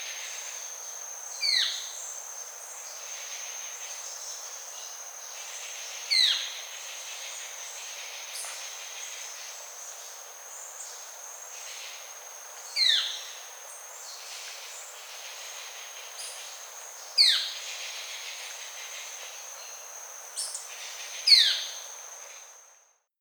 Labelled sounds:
Western Woodhaunter (Automolus virgatus)
- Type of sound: call
- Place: Distrito Metropolitano de Quito, Pichincha, Ecuador
- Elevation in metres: 800
- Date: 2017-09-26 10:30
- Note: In a forest fragment of foothill evergreen forest on the Mashpi - Pajichal Road. The unseen bird called from the upper strata/sub canopy of the forest patch. Natural vocalization, later it did not respond to playback of it's own call. ochre-breasted tanagers around, as well. It might or might not have been associated with them. My guess is a Furnarid - maybe Western Woodhaunter - Hyloctistes virgatus...? Thank's for comments